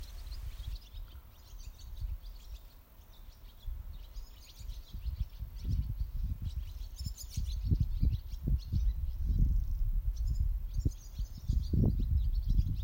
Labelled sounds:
Barn Swallow (Hirundo rustica)
- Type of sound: call
- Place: Uppsala, Uppsala län, Sweden
- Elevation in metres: 20
- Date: 2019-08-30 08:30
- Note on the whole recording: Ca 50 ladusvalor som födosökte kring tomten i några minuter